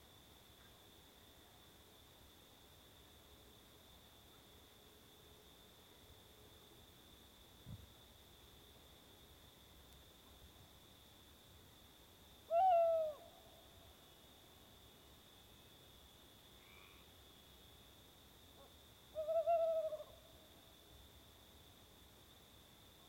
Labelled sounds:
Tawny Owl (Strix aluco)
- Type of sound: song